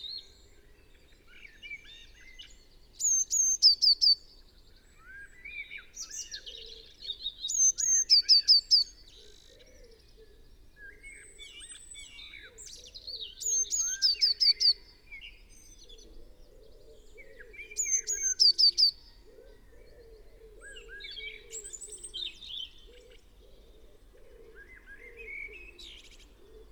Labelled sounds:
Eurasian Blue Tit (Cyanistes caeruleus)
- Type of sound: call